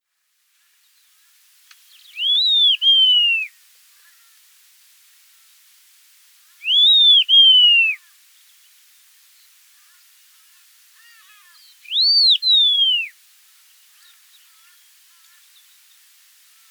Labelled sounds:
Agulhas Long-billed Lark (Certhilauda brevirostris)
- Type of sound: song
- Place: Barrydale, Overberg District Municipality, Western Cape, South Africa
- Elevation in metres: 130
- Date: 2015-10-31 12:00